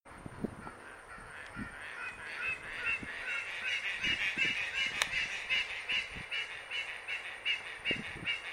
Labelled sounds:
Tasmanian Nativehen (Tribonyx mortierii)
- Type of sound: call
- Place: Deloraine, Meander Valley Council, Tasmania, Australia
- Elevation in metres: 260
- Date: 2007-02-25 14:00
- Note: Two separate families met out of site, and began calling, Territorial?